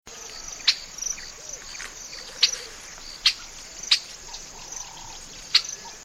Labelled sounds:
Southern Brown-throated Weaver (Ploceus xanthopterus)
- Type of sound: call
- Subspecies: castaneigula
- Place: Mahango Game Park, Namibia
- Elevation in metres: 1000
- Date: 2009-11-21 7:05